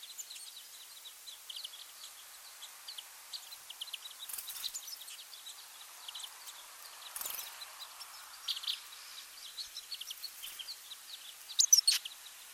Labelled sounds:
European Greenfinch (Chloris chloris)
- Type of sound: call